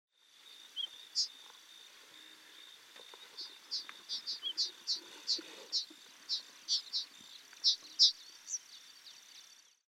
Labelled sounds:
Montane Widowbird (Euplectes psammacromius)
- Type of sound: call
- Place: Plains around Chelinda, Nyika NP, Malawi
- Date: 2017-12-11 07:30